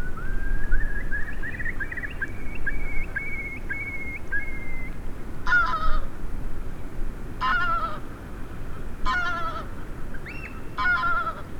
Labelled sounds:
Greylag Goose (Anser anser)